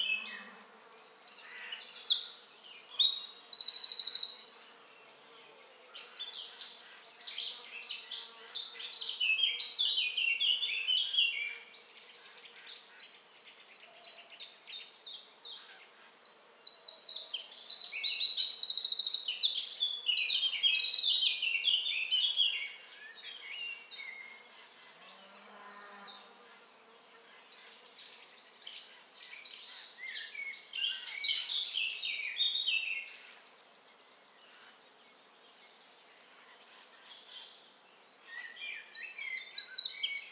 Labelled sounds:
Eurasian Wren (Troglodytes troglodytes)
- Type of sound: song